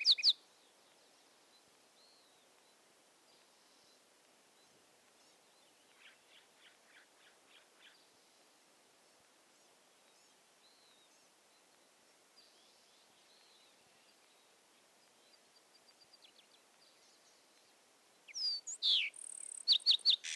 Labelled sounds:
Lark Sparrow (Chondestes grammacus)
- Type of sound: song